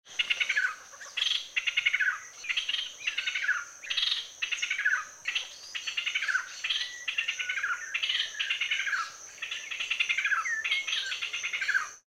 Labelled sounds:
Little Greenbul (Eurillas virens)
- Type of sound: song
- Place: Farasutu Forest, Gambia
- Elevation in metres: 10
- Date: 2018-06-20 08:30
- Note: Alternative song